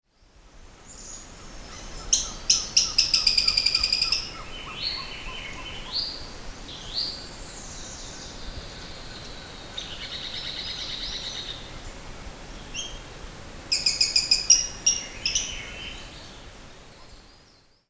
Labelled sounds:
Brown-breasted Bamboo Tyrant (Hemitriccus obsoletus)
- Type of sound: call
- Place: Campo Belo do Sul - Santa Catarina State, Brazil
- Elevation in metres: 1017
- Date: 2012-09-05 08:29